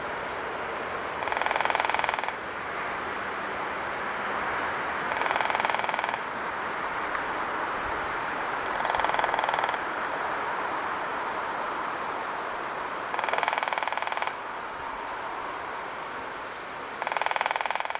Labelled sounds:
Lesser Spotted Woodpecker (Dryobates minor)
- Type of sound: drumming
- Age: adult
- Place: Rižana, Koper, Slovenia
- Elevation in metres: 100
- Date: 2023-02-01 12:00
- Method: in the hand